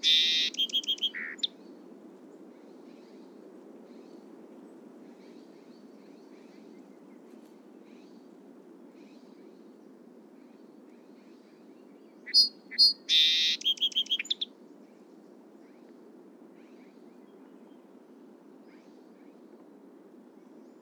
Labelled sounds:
Song Sparrow (Melospiza melodia)
- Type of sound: song